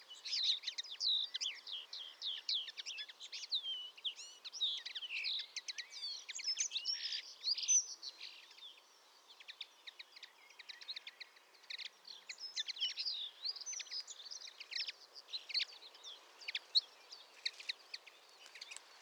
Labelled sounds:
Common Linnet (Linaria cannabina)
- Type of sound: flight call, song
- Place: Moisson, Yvelines, Île-de-France, France
- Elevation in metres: 30
- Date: 2020-03-14 07:30